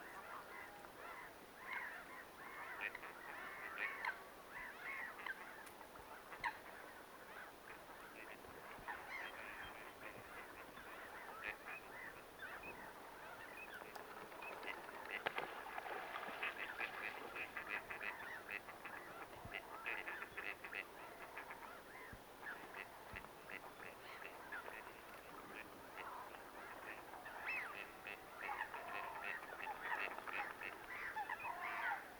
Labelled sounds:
Gadwall (Mareca strepera)
- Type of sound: call
- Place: Spytkowice, pow.wadowicki, woj.małopolskie, Poland
- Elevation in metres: 220
- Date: 2022-03-22 08:30